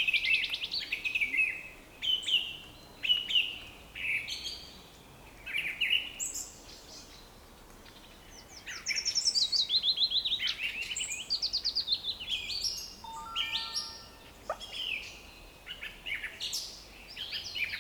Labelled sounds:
Song Thrush (Turdus philomelos)
- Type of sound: song